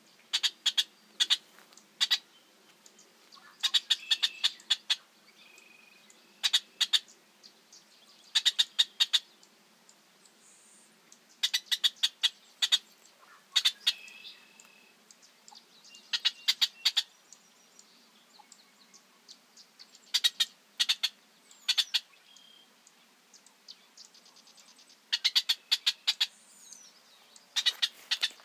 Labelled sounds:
Virginia Rail (Rallus limicola)
- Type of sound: call